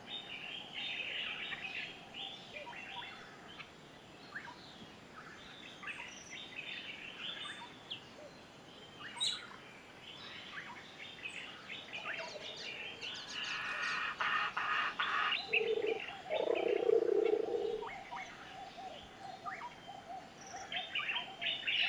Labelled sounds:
White-backed Night Heron (Gorsachius leuconotus)
- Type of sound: song